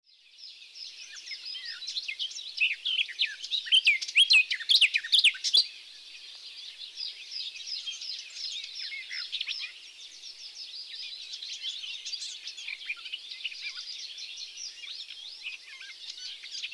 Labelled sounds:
Garden Warbler (Sylvia borin)
- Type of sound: song
- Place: Hornborgasjön, Västra Götalands län, Sweden
- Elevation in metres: 120
- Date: 1968-06-17 00:00